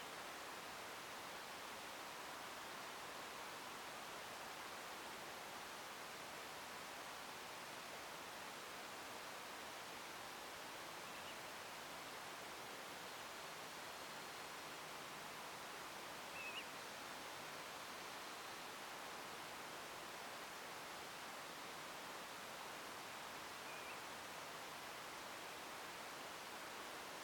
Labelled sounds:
Common Ringed Plover (Charadrius hiaticula)